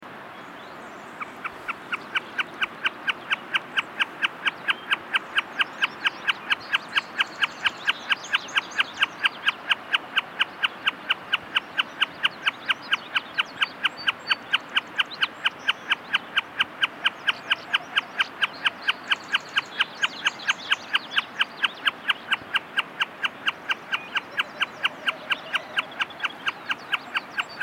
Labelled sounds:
Wilson's Snipe (Gallinago delicata)
- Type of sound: call
- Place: Revelstoke, Columbia-Shuswap, British Columbia, Canada
- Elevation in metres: 440
- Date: 2016-06-11 08:00